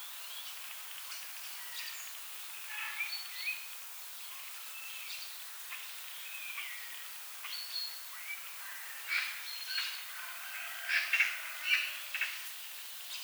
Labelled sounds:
Grey Heron (Ardea cinerea)
- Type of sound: call